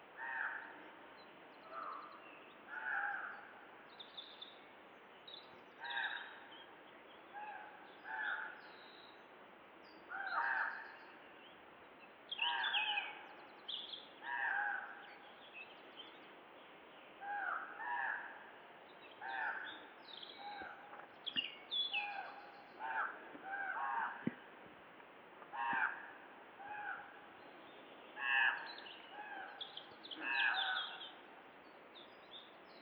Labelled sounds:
Northern Raven (Corvus corax)
- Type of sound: begging call